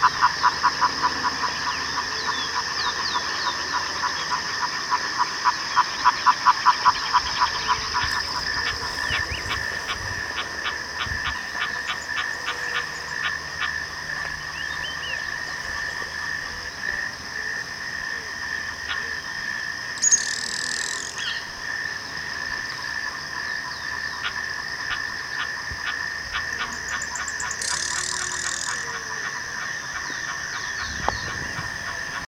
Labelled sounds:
Tufted Tit-Spinetail (Leptasthenura platensis)
- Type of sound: song